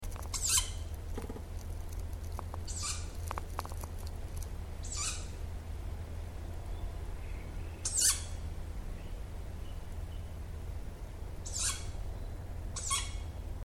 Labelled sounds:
Tawny Owl (Strix aluco)
- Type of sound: call
- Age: juvenile
- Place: Suffolk Coastal District (near Westleton), Suffolk, England, United Kingdom
- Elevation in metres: 10
- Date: 2008-06-24 19:00